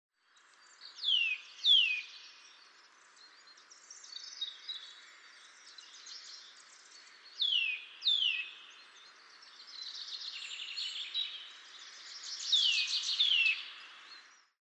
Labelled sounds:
Eurasian Nuthatch (Sitta europaea)
- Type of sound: song
- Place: Tessenderlo, Limburg, Vlaanderen, Belgium
- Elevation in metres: 40
- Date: 2018-03-14 10:00